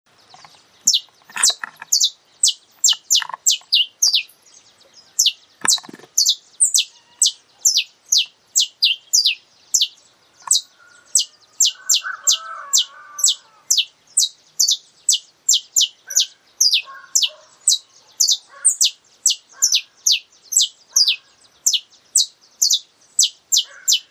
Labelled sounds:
Saffron Finch (Sicalis flaveola)
- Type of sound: song
- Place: Reserva do Setor Sítio de Recreio Caraíbas-Goiânia, Goiás, Brazil
- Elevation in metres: 750
- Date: 2018-01-05 05:42